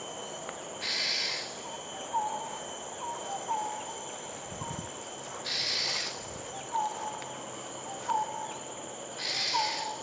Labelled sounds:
Greater Racket-tailed Drongo (Dicrurus paradiseus)